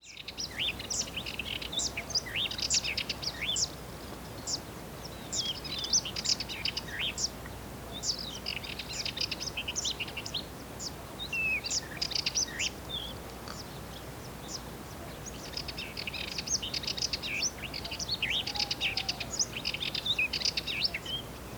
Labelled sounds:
Sardinian Warbler (Curruca melanocephala)
- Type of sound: song
- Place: Luz de Tavira, Tavira, Faro, Portugal
- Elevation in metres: 0
- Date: 2020-05-24 20:04